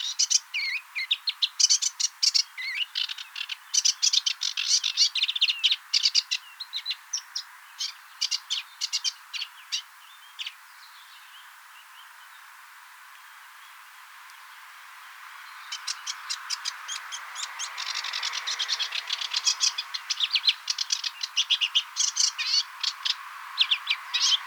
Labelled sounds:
Eastern Olivaceous Warbler (Iduna pallida)
- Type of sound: song